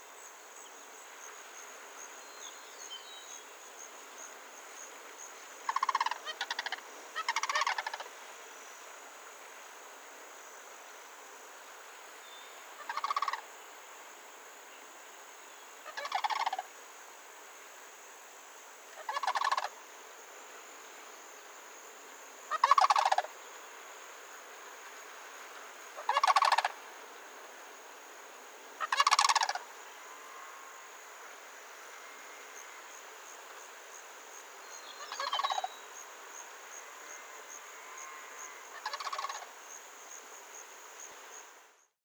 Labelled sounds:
Sandhill Crane (Antigone canadensis)
- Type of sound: call